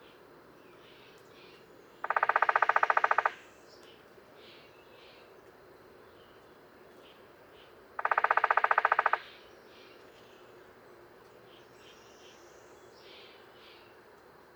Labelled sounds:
Downy Woodpecker (Dryobates pubescens)
- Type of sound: drumming